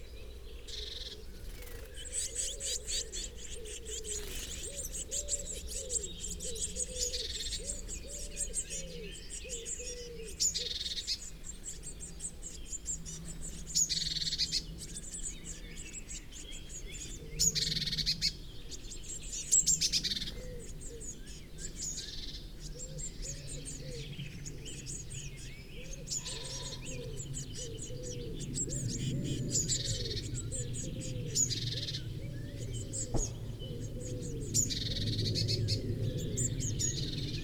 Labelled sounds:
Eurasian Blue Tit (Cyanistes caeruleus)
- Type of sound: call